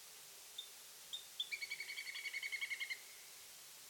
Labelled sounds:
Little Grebe (Tachybaptus ruficollis)
- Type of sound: nocturnal flight call
- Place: Nyköping Municipality, Södermanlands län, Sweden
- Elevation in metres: 30
- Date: 2023-04-09 01:08